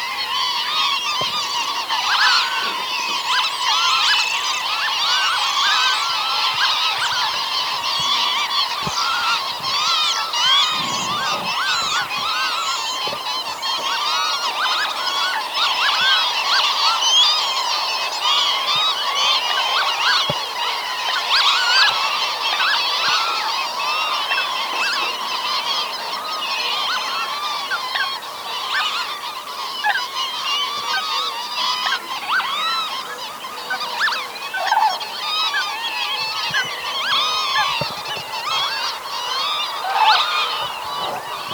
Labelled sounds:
Northern Lapwing (Vanellus vanellus)